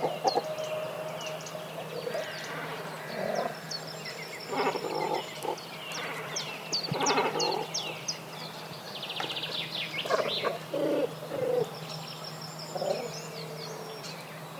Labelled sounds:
Great Cormorant (Phalacrocorax carbo)
- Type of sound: call